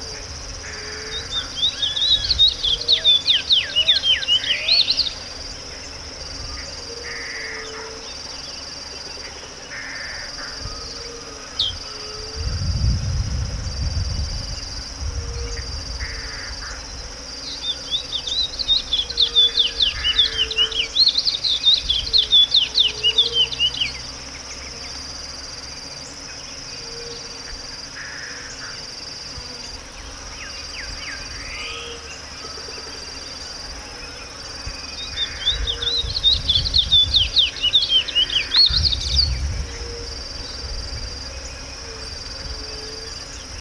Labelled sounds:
Chestnut-bellied Seed Finch (Sporophila angolensis)
- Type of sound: song